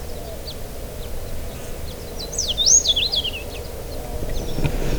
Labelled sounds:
Mangrove Warbler (Setophaga petechia)
- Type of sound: song
- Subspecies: rhizophorae
- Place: Topolobampo, Ahome, Sinaloa, Mexico
- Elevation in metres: 40
- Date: 2020-06-17 07:00